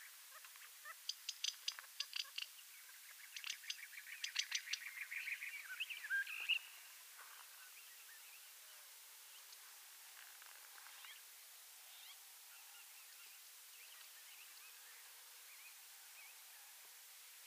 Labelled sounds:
Grey Thrasher (Toxostoma cinereum)
- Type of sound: song